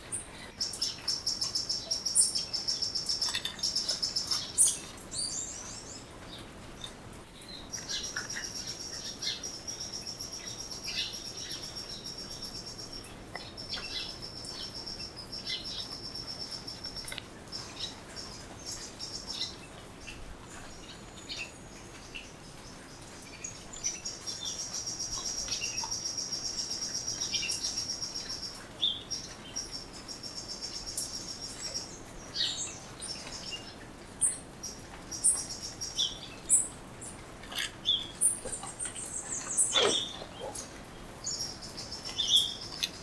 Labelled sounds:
Saw-billed Hermit (Ramphodon naevius)
- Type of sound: call, song
- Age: adult
- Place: São Sebastião, Praia da Juréia São Paulo-SP Brasil, Brazil
- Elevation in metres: 10
- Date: 2022-09-29 6:17
- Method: in the hand